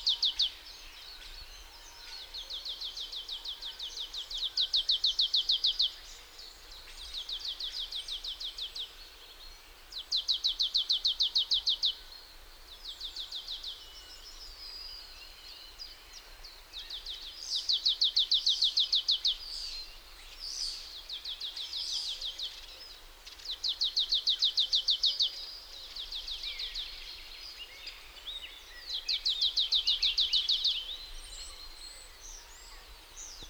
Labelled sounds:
Marsh Tit (Poecile palustris)